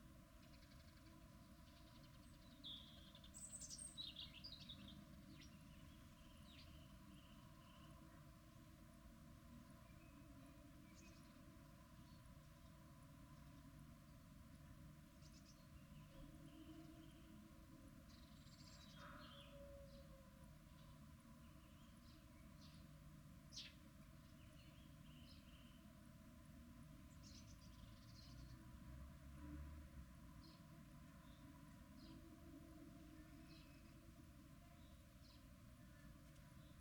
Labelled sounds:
Song Thrush (Turdus philomelos)